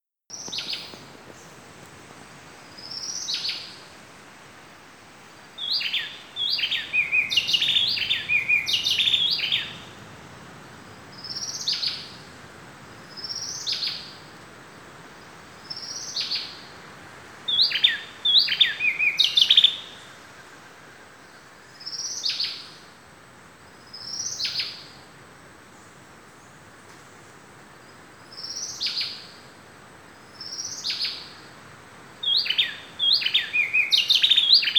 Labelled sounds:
Bay Wren (Cantorchilus nigricapillus)
- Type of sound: song
- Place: Punta Brava, Nuquí, Chocó, Colombia
- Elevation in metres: 10
- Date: 2019-07-04 10:26